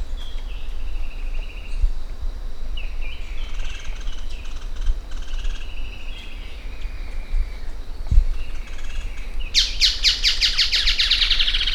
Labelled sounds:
Striated Softtail (Thripophaga macroura)
- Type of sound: song